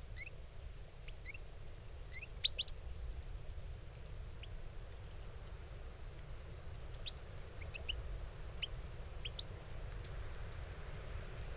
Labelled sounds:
European Goldfinch (Carduelis carduelis)